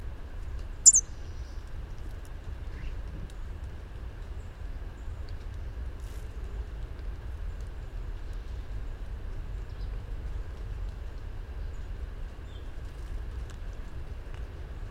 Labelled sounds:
Red Warbler (Cardellina rubra)
- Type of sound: call
- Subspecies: rubra
- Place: Mex DF entrance Desierto de los Leones, Mexico
- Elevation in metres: 2900
- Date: 2016-11-01 08:00